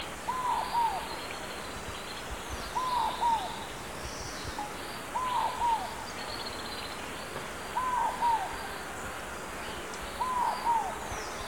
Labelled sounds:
Inca Dove (Columbina inca)
- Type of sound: song
- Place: Cola de Caballo area, Nuevo Leon, Mexico
- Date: 2000-05-30 08:00
- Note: ID certainty 100%. (Archiv. tape 101 side B track 15 seq. B)